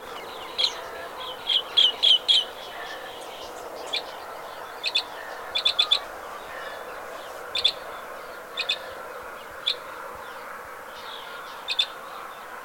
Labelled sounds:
Asian Green Bee-eater (Merops orientalis)
- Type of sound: call
- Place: Rann Riders, India
- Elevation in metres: 30
- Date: 2012-02-25 07:30
- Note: Several sitting on wire and flying around in fields behind the resort